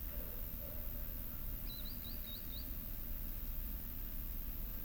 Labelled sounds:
Green Sandpiper (Tringa ochropus)
- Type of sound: nocturnal flight call
- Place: Elorrio, Bizkaia., Spain
- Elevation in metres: 240
- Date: 2023-07-17 03:21